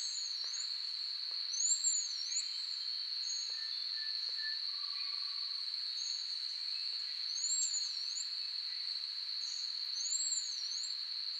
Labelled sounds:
Azure-rumped Tanager (Poecilostreptus cabanisi)